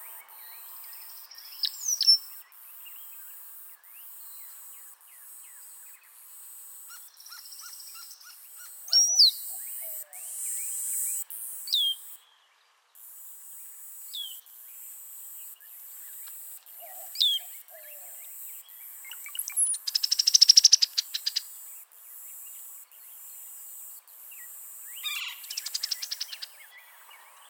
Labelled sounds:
Brown-headed Cowbird (Molothrus ater)